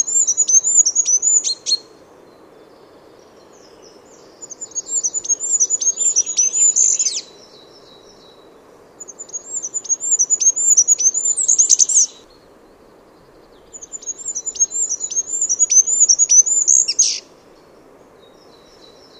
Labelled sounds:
Goldcrest (Regulus regulus)
- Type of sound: song